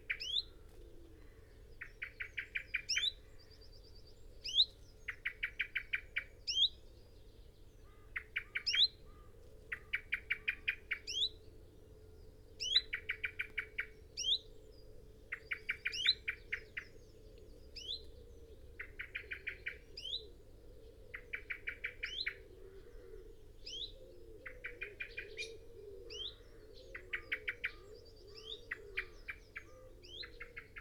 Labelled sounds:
Common Chiffchaff (Phylloscopus collybita)
- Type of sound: call